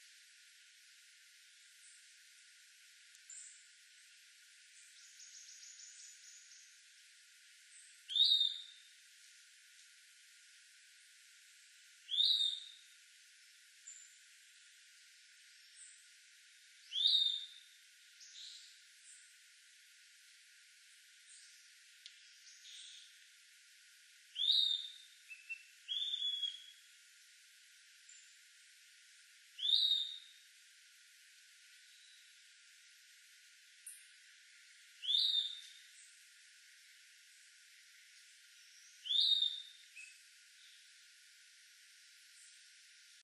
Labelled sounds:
Piratic Flycatcher (Legatus leucophaius)
- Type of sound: call